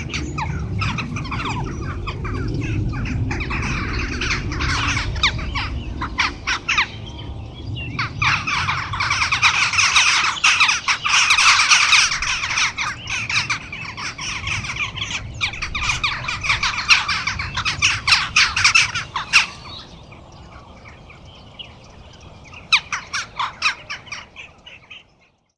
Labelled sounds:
Western Jackdaw (Coloeus monedula)
- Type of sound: call